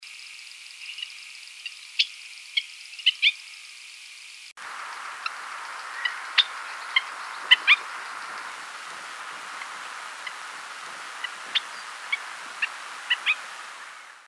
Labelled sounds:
Warbling Doradito (Pseudocolopteryx flaviventris)
- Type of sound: call, song
- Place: Granja Mangueira, Santa Vitória do Palmar, Rio Grande do Sul, Brazil
- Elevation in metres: 15
- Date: 1993-10-21 10:10
- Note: DCB 036-9B, natural and after play-back